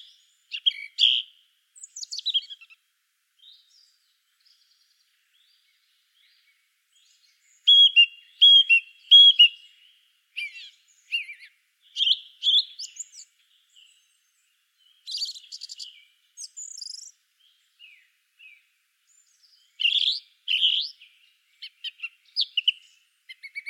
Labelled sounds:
Song Thrush (Turdus philomelos)
- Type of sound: song